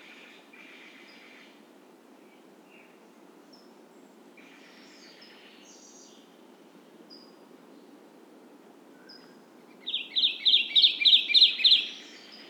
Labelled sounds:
Kentucky Warbler (Geothlypis formosa)
- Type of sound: song